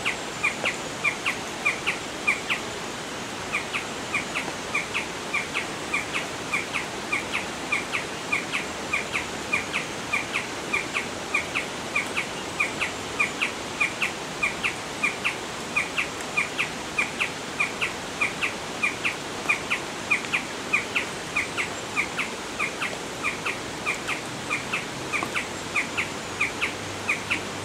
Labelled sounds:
Long-tailed Tapaculo (Scytalopus micropterus)